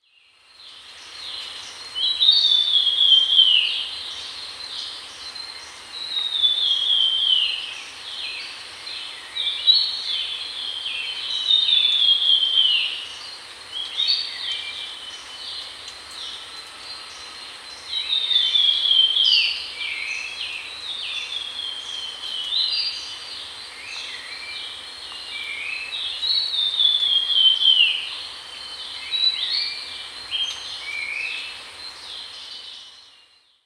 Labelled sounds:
Javan Fulvetta (Alcippe pyrrhoptera)
- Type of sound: song
- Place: Gunung Halimun NP, West Java, Indonesia
- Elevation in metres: 1300
- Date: 2015-02-18 08:30